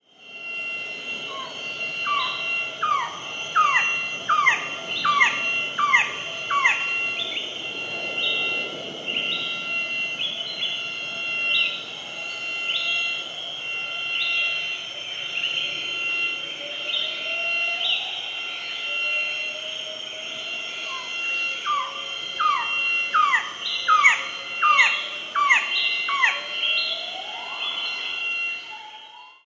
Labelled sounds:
Red-naped Trogon (Harpactes kasumba)
- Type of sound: call, song
- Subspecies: kasumba
- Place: Panti Bird Sanctuary, Johor, Malaysia
- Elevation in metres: 30
- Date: 2019-08-03 08:30